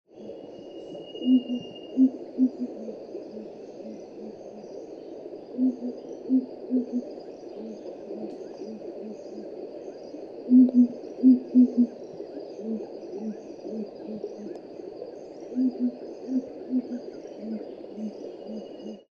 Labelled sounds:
Southern Ground Hornbill (Bucorvus leadbeateri)
- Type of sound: song
- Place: Mutinondo Wilderness area, Northern Province, Zambia
- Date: 2017-12-14 06:00